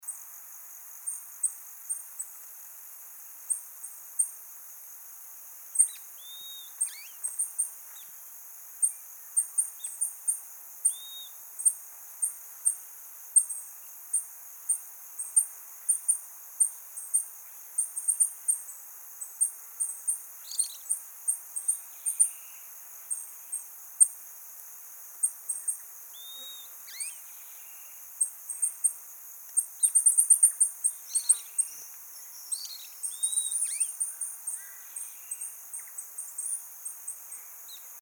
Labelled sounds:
Turquoise Tanager (Tangara mexicana)
- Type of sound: call
- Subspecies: brasiliensis
- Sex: female, male
- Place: União Biological Reserve, Casimiro de Abreu / Rio das Ostras, Rio de Janeiro, Brazil
- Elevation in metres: 50
- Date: 2015-04-23 10:07